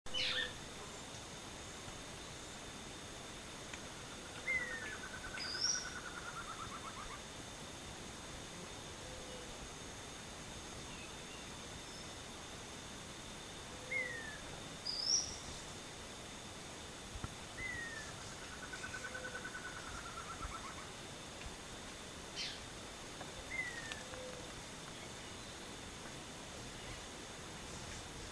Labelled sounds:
White-bearded Manakin (Manacus manacus)
- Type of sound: call
- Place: San Carlos Guaroa, Meta, Colombia
- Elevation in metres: 220
- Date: 2013-10-05 08:30